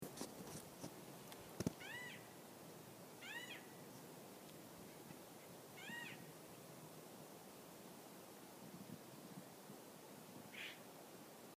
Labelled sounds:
Acorn Woodpecker (Melanerpes formicivorus)
- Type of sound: call
- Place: Hualapai Mountains, Mohave County, Arizona, United States
- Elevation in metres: 2200
- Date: 2014-06-02 16:00
- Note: Two birds in a tree about 20m from me